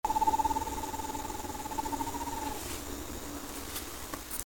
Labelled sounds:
Eastern Screech Owl (Megascops asio)
- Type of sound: song
- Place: Guadalupe, Guadalupe, Nuevo León, Mexico
- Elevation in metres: 480
- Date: 2023-09-24 03:30